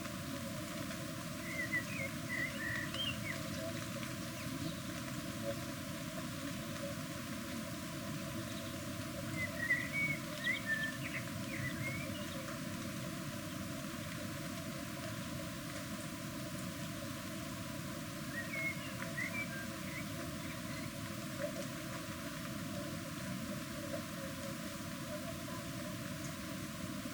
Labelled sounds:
Common Blackbird (Turdus merula)